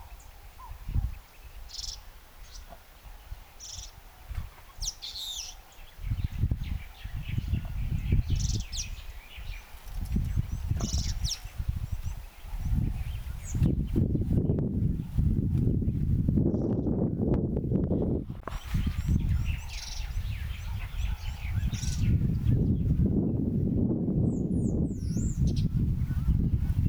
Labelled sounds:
Fiscal Flycatcher (Melaenornis silens)
- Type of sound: call